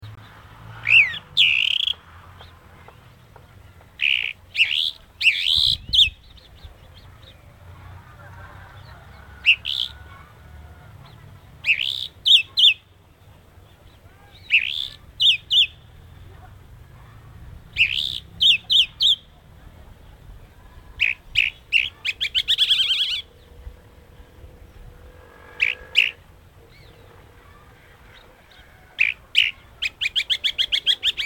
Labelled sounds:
Chalk-browed Mockingbird (Mimus saturninus)
- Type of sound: song
- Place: Assentamentos no pé da Serra Grande-Pão de Açúcar-alagoas-Brasil, Brazil
- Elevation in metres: 320
- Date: 2012-11-03 05:30